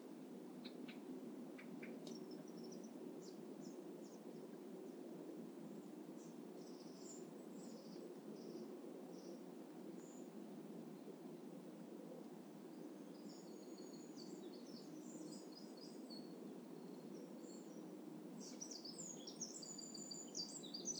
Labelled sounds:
Redwing (Turdus iliacus)
- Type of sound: call
- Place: Bobingen / Schwettinger -in Bayern, Germany
- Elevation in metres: 516
- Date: 2018-11-20